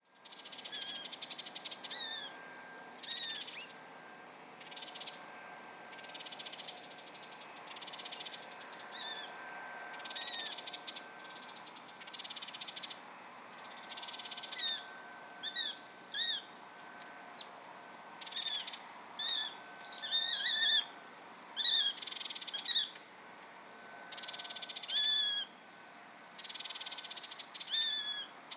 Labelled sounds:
Eurasian Sparrowhawk (Accipiter nisus)
- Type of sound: begging call
- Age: juvenile
- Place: Saint-Marcel-Campes, Tarn, Occitanie, France
- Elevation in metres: 280
- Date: 2019-08-03 10:00
- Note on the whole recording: Sound trapped. High-pass filtered and amplified